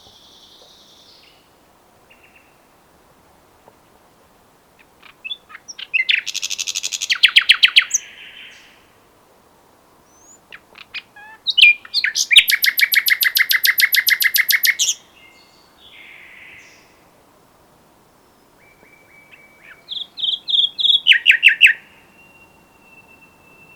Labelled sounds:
Common Nightingale (Luscinia megarhynchos)
- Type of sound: song